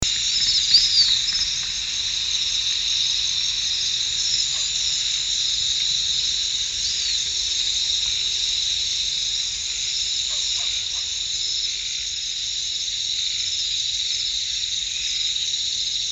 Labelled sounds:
White-tailed Nightjar (Hydropsalis cayennensis)
- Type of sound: call
- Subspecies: cayennensis
- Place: JFK highway, W of Zanderij airport runway, Para, Suriname
- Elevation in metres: 20
- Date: 2019-08-04 19:52
- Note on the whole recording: Too many nightly insects for decent recording quality and birds distant too